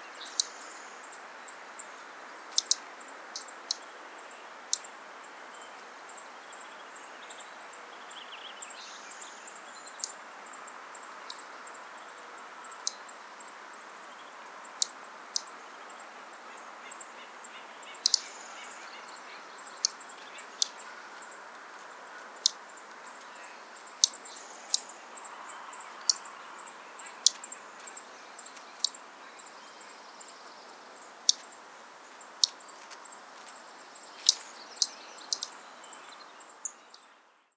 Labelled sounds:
Dark-eyed Junco (Junco hyemalis)
- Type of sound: call